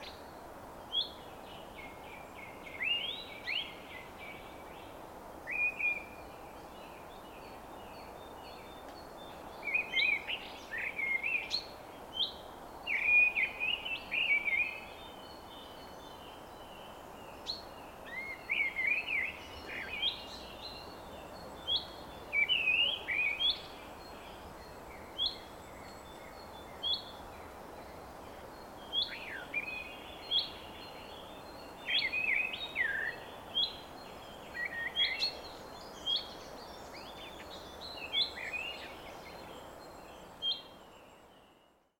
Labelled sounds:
Mistle Thrush (Turdus viscivorus)
- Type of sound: song